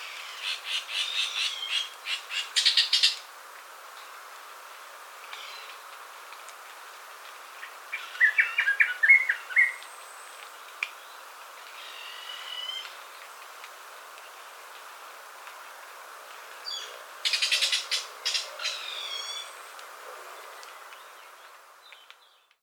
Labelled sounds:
Red-throated Ant Tanager (Habia fuscicauda)